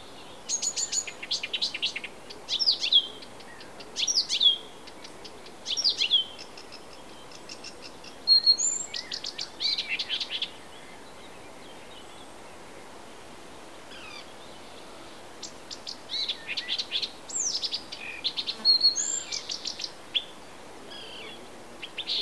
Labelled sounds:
Blyth's Reed Warbler (Acrocephalus dumetorum)